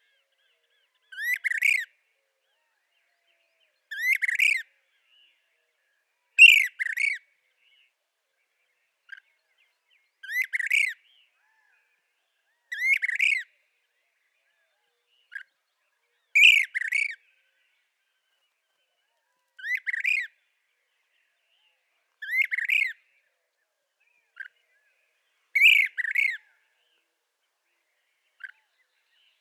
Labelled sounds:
Brown-crested Flycatcher (Myiarchus tyrannulus)
- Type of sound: dawn song